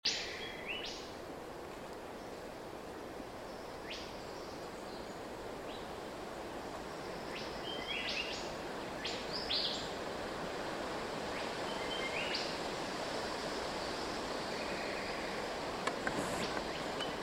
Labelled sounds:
Australian Golden Whistler (Pachycephala pectoralis)
- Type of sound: song
- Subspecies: pectoralis
- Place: Mount Hypipamee National Park (near Upper Barron), Queensland, Australia
- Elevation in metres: 1000
- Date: 2014-09-30 10:00